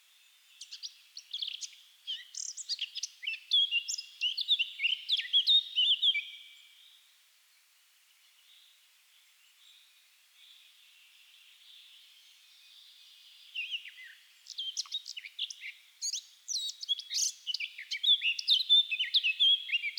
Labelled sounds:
Eurasian Blackcap (Sylvia atricapilla)
- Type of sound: song
- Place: Stolowe Mts. NP, Kudowa-Zdrój, kłodzki, Województwo dolnośląskie, Poland
- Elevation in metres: 750
- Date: 2020-04-30 06:40